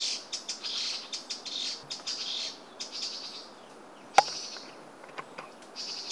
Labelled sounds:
Red-tailed Vanga (Calicalicus madagascariensis)
- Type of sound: call
- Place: Masoala National Park, Madagascar
- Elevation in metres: 20
- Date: 2012-12-10 14:00